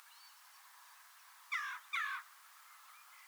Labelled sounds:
Western Jackdaw (Coloeus monedula)
- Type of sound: flight call
- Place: Kerlouan, France
- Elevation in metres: 10
- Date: 2023-04-25 20:30
- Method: in the hand